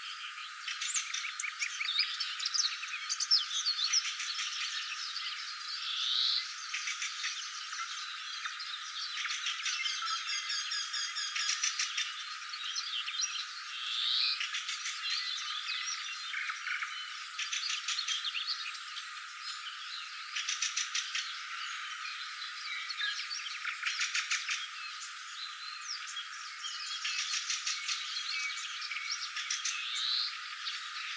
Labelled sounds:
Eurasian Wryneck (Jynx torquilla)
- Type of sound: call